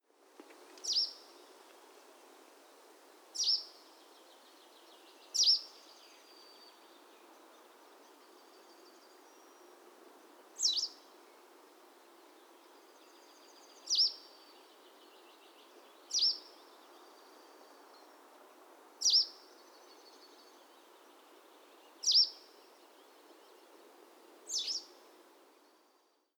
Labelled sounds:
White Wagtail (Motacilla alba)
- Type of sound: call
- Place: Gmina Wyry (near Gostyn), Mikołów County, Silesian Voivodeship, Poland
- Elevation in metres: 240
- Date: 2020-06-14 20:00
- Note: Bird sitting on the dead tree. Meadows in the mixed forest, high pass filter 300 Hz 48 dB, ZOOM H1n